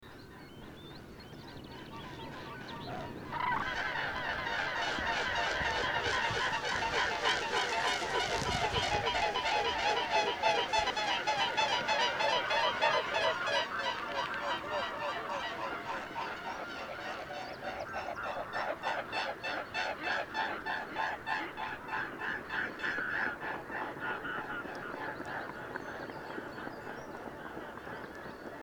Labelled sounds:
Mute Swan (Cygnus olor)
- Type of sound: wingbeats
- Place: Hornborgarsjön, Västergötland, Sweden
- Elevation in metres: 120
- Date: 2012-04-21 10:27